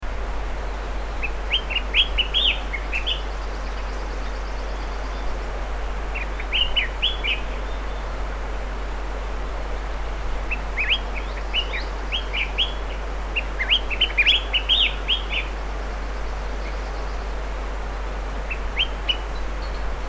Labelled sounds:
Collared Finchbill (Spizixos semitorques)
- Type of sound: song
- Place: Foping Nature Reserve, Qinling Mountains, Shaanxi, China
- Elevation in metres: 1500
- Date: 2012-05-20 08:00